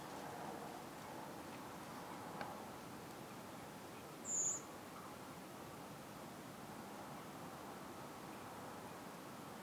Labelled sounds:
Redwing (Turdus iliacus)
- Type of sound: aberrant, flight call, nocturnal flight call
- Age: adult
- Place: Ida Gerhard, Netherlands
- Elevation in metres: 10
- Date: 2021-03-21 03:59